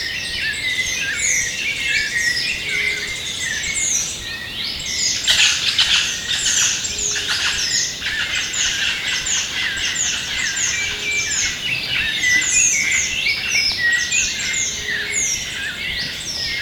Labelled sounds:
Rufous-bellied Thrush (Turdus rufiventris)
- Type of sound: song